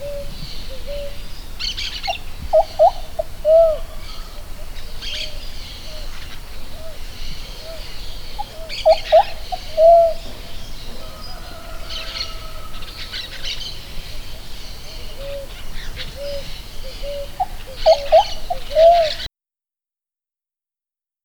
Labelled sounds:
Plumbeous Pigeon (Patagioenas plumbea)
- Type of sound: song